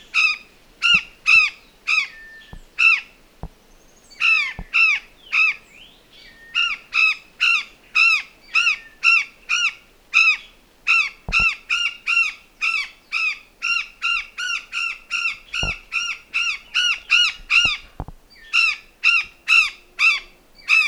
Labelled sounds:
Azure Jay (Cyanocorax caeruleus)
- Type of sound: song